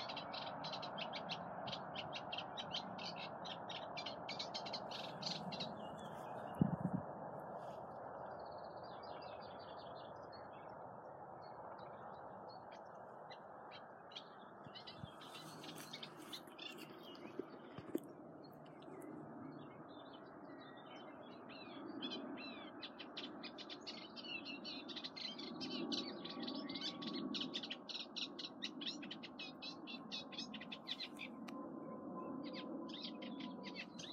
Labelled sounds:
Eurasian Reed Warbler (Acrocephalus scirpaceus)
- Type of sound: song